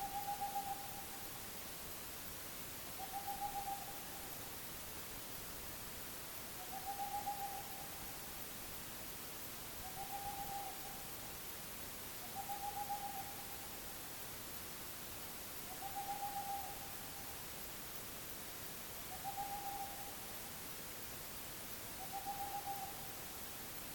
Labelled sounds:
Boreal Owl (Aegolius funereus)